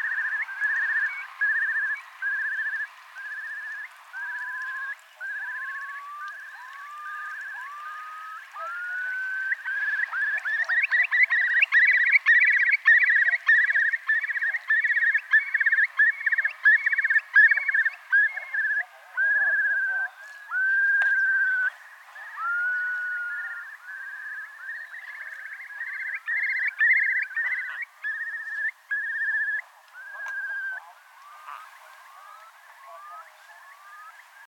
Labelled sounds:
Eurasian Curlew (Numenius arquata)
- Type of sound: song in flight